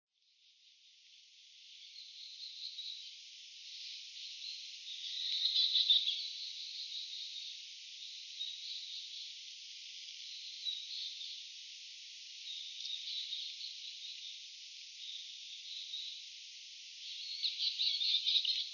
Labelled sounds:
Fork-tailed Storm Petrel (Hydrobates furcatus)
- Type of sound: call
- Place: East LImestone Island, Haida Gwaii, British Columbia, Canada
- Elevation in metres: 30
- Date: 2016-04-30 22:30
- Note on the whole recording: Birds returning to their nesting burrows along with Ancient Murrelets and Cassin's Auklets.. Recording made with a cell phone from within a tent!